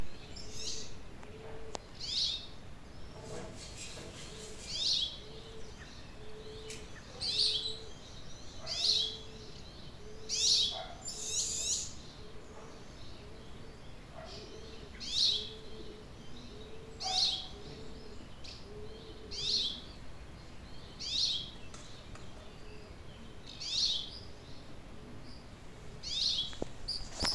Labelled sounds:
Rock Sparrow (Petronia petronia)
- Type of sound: song
- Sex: male
- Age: adult
- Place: Toro, Provincia di Campobasso, Molise, Italy
- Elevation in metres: 550
- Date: 2023-05-26 08:00